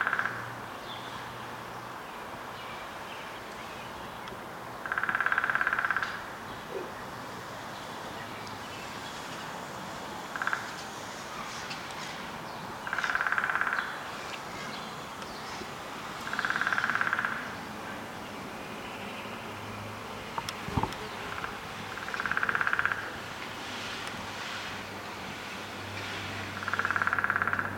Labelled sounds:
Downy Woodpecker (Dryobates pubescens)
- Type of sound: drumming